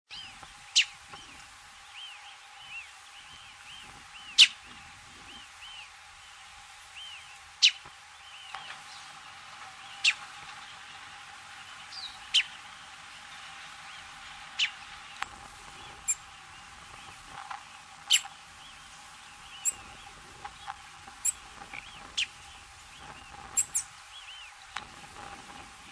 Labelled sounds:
Long-tailed Meadowlark (Leistes loyca)
- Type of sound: alarm call, call
- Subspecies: loyca
- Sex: female, male
- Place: Cushamen, Parque Nacional Lago Puelo, Chubut, Argentina
- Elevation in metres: 200
- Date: 2000-02-06 10:00
- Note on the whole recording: Two meadowlark adults bringing food to chicks hidden in dense Rosa (briar) shrubs. Identity of chicks is unclear (could be meadowlarks or shiny cowbirds or both)